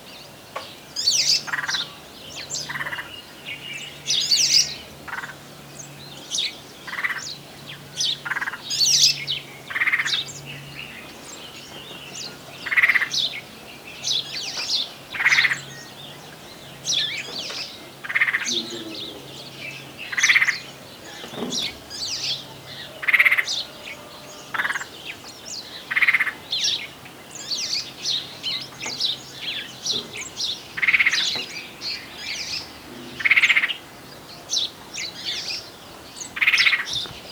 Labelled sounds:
Cape Robin-Chat (Cossypha caffra)
- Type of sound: call
- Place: Naivasha East (near Naivasha), Naivasha, Nakuru County, Kenya
- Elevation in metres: 2100
- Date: 2023-06-13 06:30